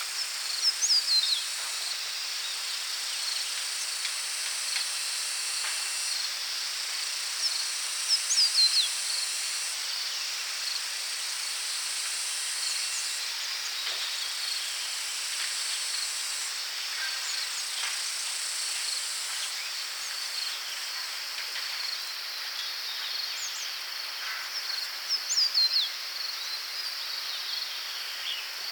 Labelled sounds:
Crested Bunting (Emberiza lathami)
- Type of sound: song
- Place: 土番大山(The Tupan mountains), Laibin, Guangxi, China
- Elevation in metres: 120
- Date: 2022-07-25 07:16